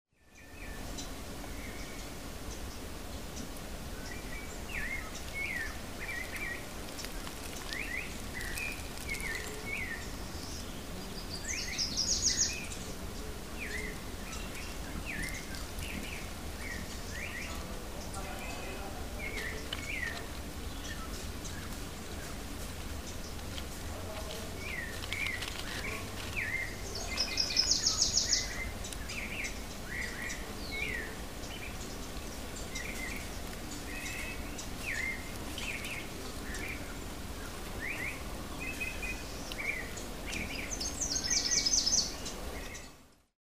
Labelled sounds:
Slate-throated Whitestart (Myioborus miniatus)
- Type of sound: song
- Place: Montitlán, Cuauhtémoc Municipality, Colima, Colima, Mexico
- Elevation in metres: 2000
- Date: 2021-04-18 10:00